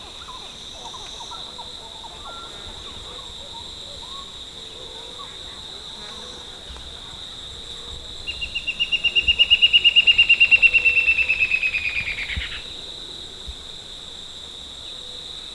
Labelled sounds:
White-browed Antbird (Myrmoborus leucophrys)
- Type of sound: song